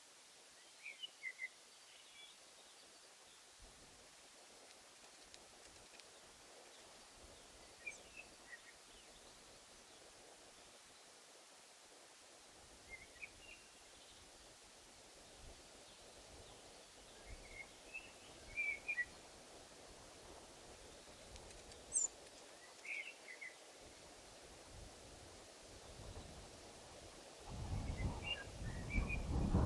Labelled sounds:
Semicollared Flycatcher (Ficedula semitorquata)